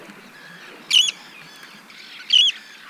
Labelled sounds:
Roseate Tern (Sterna dougallii)
- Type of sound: call
- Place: South Beach, Chatham, Barnstable County, Massachusetts, United States
- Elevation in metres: 0
- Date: 2010-08-07
- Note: Calls given from a flyover juvenile bird